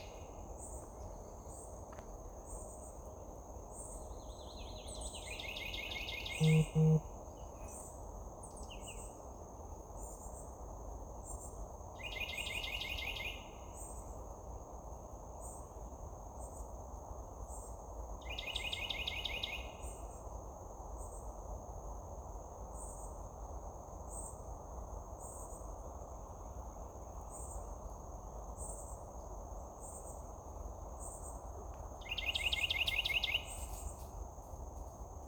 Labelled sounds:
Carolina Wren (Thryothorus ludovicianus)